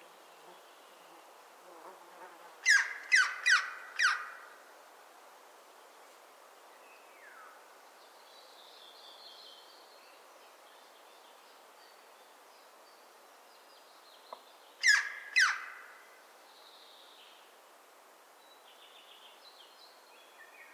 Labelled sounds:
European Green Woodpecker (Picus viridis)
- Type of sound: begging call